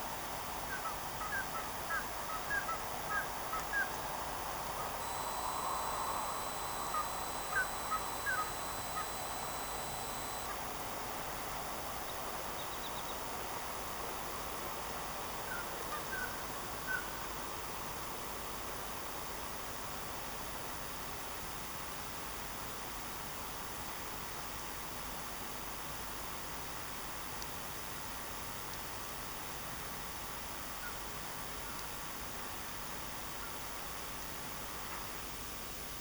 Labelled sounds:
Common Scoter (Melanitta nigra)
- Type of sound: nocturnal flight call, wing beats
- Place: Hov, Uppsala, Uppsala län, Sweden
- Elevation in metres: 40
- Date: 2021-05-04 02:55